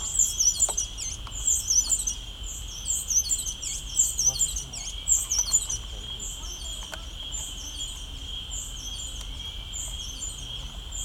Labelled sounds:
Streak-throated Hermit (Phaethornis rupurumii)
- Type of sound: song
- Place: APA Fazendinha, Santana, Amapá, Brazil
- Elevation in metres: 15
- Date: 2013-09-15 10:00
- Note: varzea forest, birds lekking, below 1m from the ground, recording slightly amplified